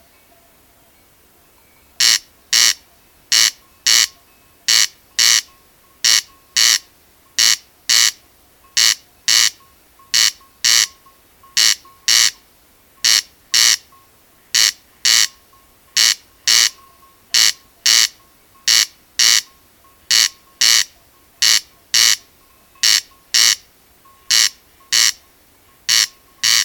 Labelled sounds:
Corn Crake (Crex crex)
- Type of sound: song